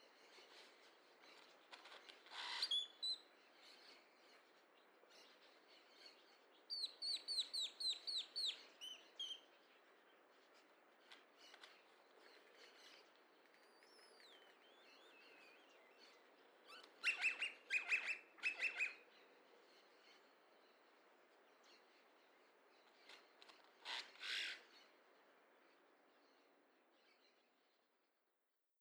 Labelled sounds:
Great-tailed Grackle (Quiscalus mexicanus)
- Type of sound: song